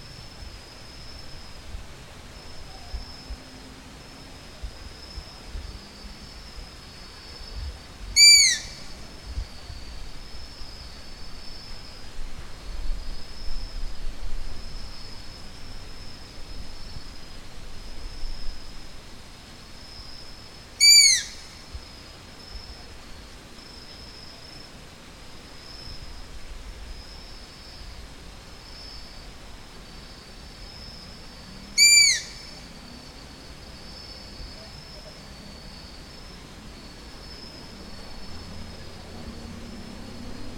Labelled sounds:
Striped Owl (Asio clamator)
- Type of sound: call